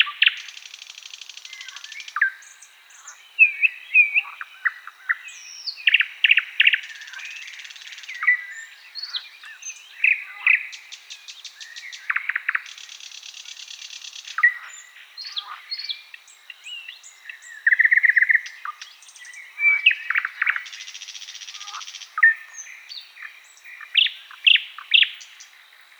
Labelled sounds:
Thrush Nightingale (Luscinia luscinia)
- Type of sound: song